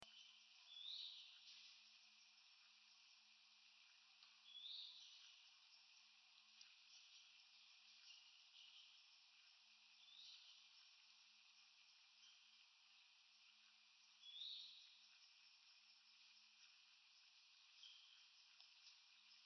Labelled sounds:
Western Wood Pewee (Contopus sordidulus)
- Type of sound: call
- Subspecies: veliei
- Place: Coconino National Forest (near Payson), Coconino County, Arizona, United States
- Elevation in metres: 2300
- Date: 2019-08-23 18:33